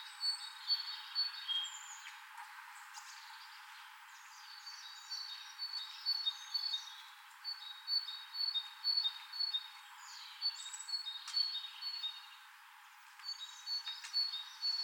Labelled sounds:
Great Tit (Parus major)
- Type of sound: call